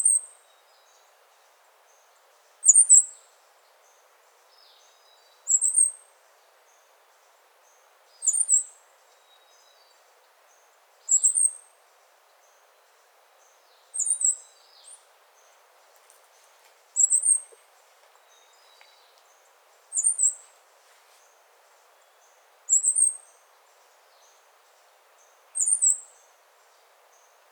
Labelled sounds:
Wrenthrush (Zeledonia coronata)
- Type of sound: song